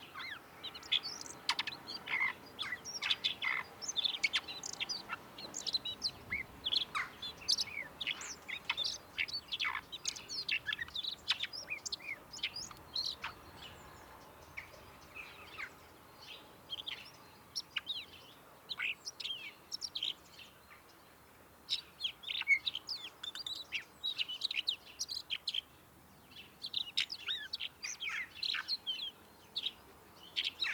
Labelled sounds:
Alpine Accentor (Prunella collaris)
- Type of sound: subsong